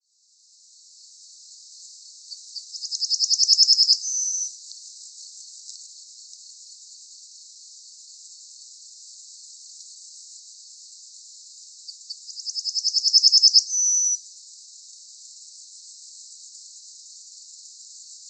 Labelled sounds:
Yellowhammer (Emberiza citrinella)
- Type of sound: song
- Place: Armendarits, Pyrénées-Atlantiques, Aquitaine, France
- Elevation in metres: 180
- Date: 2013-07-23 10:30